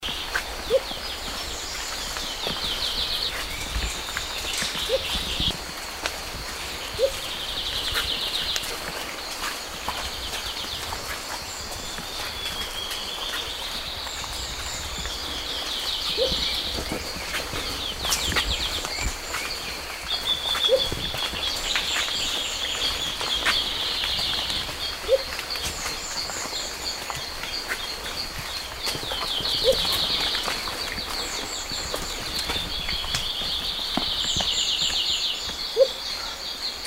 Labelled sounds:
Pitta-like Ground Roller (Atelornis pittoides)
- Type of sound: song
- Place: Ranomafana National Park, Fianarantsoa, Madagascar
- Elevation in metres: 1100
- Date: 2013-11-07 07:30